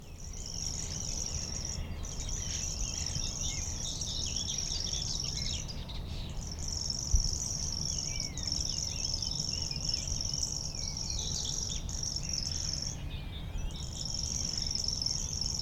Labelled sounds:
Common Grasshopper Warbler (Locustella naevia)
- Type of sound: song
- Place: Isola Maria Luigia, Gussola, Cremona, Italy
- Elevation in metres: 25
- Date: 2011-05-07 8:00